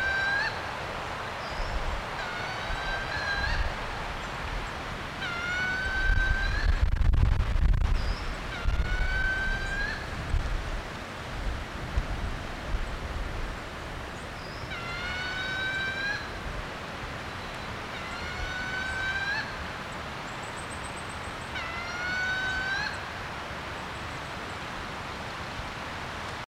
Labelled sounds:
Grey-breasted Mountain Toucan (Andigena hypoglauca)
- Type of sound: song